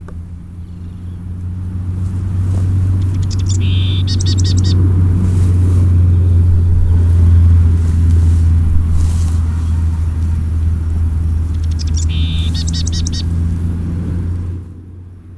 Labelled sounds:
Grass Wren (Cistothorus platensis)
- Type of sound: song
- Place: Cartago, Tejar Del Guarco, Costa Rica
- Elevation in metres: 1400
- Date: 2017-09-01 08:30
- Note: one bird known to live at location. Played once to induce him to sing